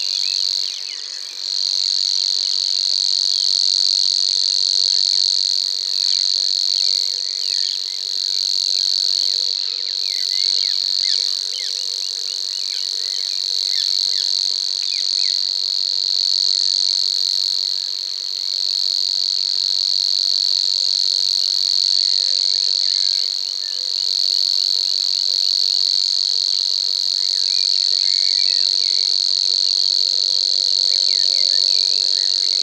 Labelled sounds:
Savi's Warbler (Locustella luscinioides)